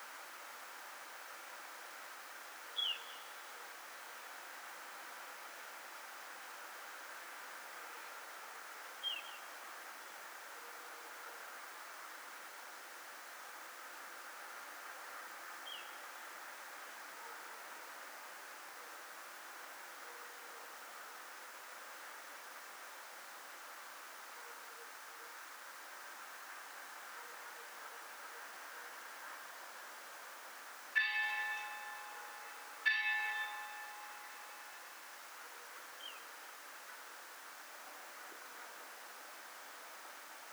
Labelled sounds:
Little Ringed Plover (Charadrius dubius)
- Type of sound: nocturnal flight call